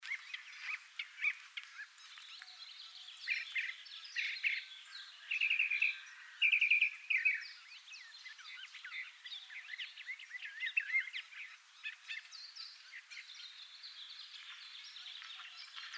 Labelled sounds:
Northern Mockingbird (Mimus polyglottos)
- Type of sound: song
- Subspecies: polyglottos
- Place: Santiago, Baja California Sur, Mexico
- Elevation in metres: 110
- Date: 2019-02-23 08:01
- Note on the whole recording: singing from an exposed perch 5m up in residential, its mate nearby; quality quite variable